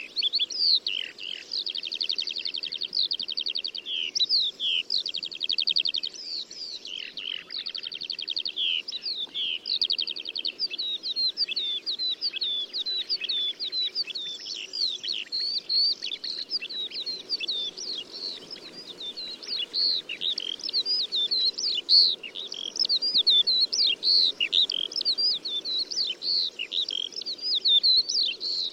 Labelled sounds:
Eurasian Skylark (Alauda arvensis)